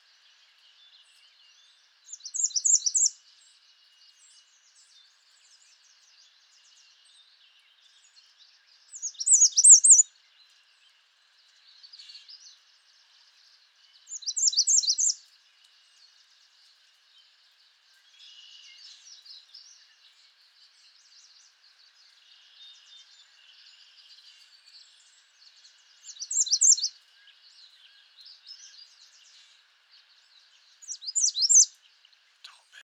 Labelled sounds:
American Redstart (Setophaga ruticilla)
- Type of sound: song